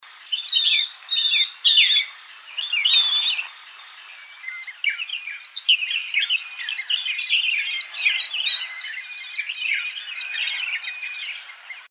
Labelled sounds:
Mauritius Kestrel (Falco punctatus)
- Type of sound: call
- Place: Black River Gorge National Park, Machabee trail, Mauritius
- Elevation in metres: 600
- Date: 2012-11-19